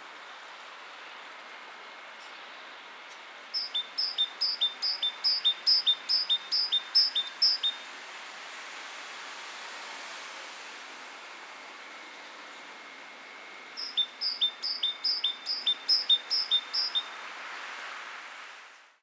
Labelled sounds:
Great Tit (Parus major)
- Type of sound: song